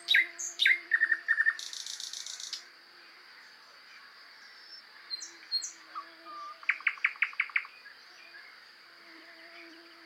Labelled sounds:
Thrush Nightingale (Luscinia luscinia)
- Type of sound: song